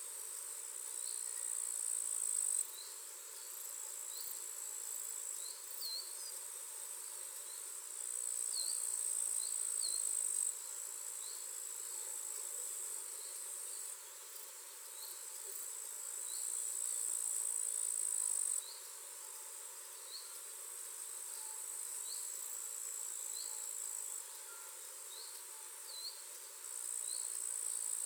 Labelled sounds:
Common Chiffchaff (Phylloscopus collybita)